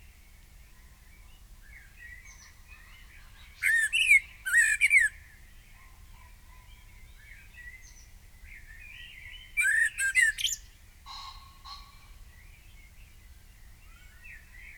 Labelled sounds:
Common Blackbird (Turdus merula)
- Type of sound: song